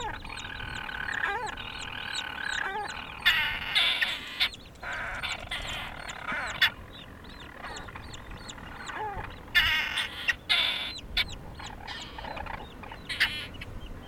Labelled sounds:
European Storm Petrel (Hydrobates pelagicus)